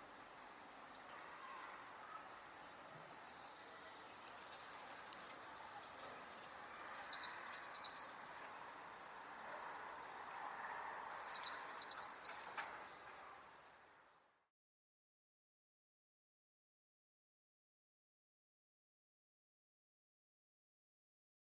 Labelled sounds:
Eurasian Blue Tit (Cyanistes caeruleus)
- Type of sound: call